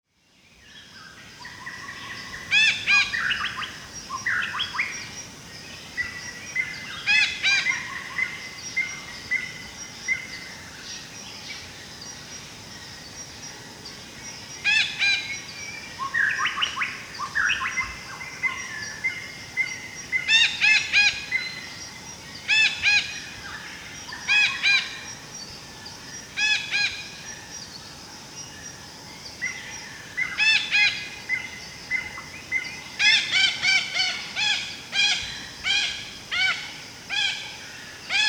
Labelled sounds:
Red-breasted Parakeet (Psittacula alexandri)
- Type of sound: song
- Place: Cat Tien National Park, Cochinchina, Vietnam
- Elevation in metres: 100